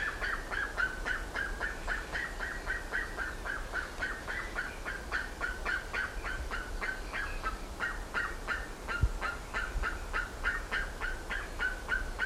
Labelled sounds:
Andean Guan (Penelope montagnii)